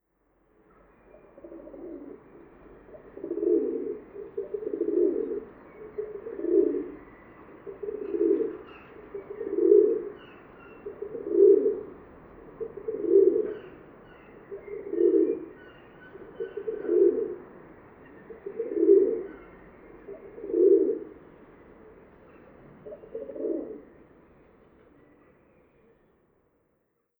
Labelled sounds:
Rock Dove (Columba livia)
- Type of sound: song
- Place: Arrondissement de Rouen (near Jumièges), Seine-Maritime, Normandie, Abbaye de Jumièges, France
- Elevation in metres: 10
- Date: 2022-05-20 16:22
- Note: Tascam DR05X and Dodotronic parabole. Thanks to the Abbaye de Jumièges (76)